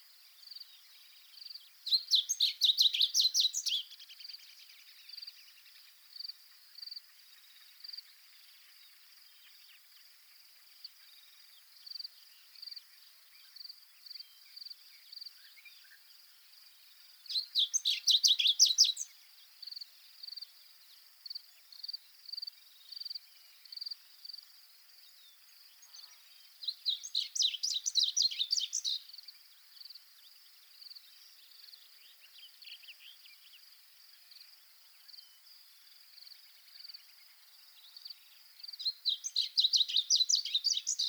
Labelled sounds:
Varied Bunting (Passerina versicolor)
- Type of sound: song